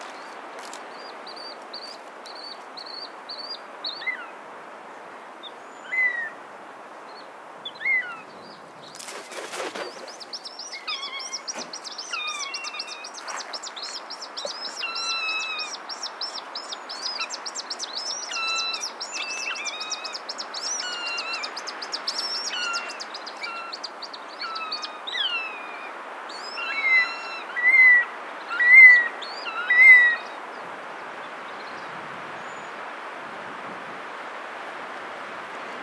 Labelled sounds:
Grey Hawk (Buteo plagiatus)
- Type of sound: begging call, call
- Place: Buenos Aires NWR HQ, Pima County, Arizona, United States
- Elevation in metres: 1100
- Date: 2015-05-27 10:40
- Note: Two adult Grey Hawks sitting in a pine tree (Pinus sp) which has a Great Horned Owl nest that the hawks had taken over. One adult brought a Clark's Spiny Lizarto (Sceloporus clarkii) to the second adult and the lizard was given to this individual (at about 0:10). Common Raven flapping in the background at 0:08. XC255326 after this recording when birds flew to nest. High pass filter ran and amplified